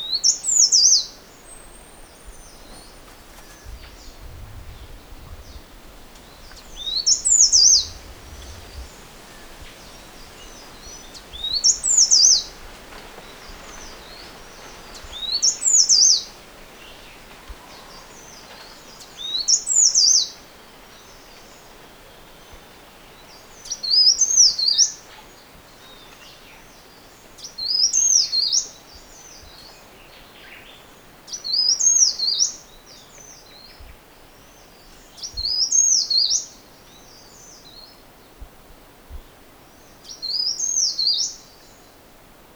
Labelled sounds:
Rote Leaf Warbler (Phylloscopus rotiensis)
- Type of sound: song